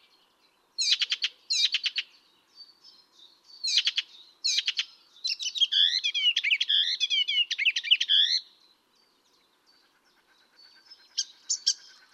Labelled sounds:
Icterine Warbler (Hippolais icterina)
- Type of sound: song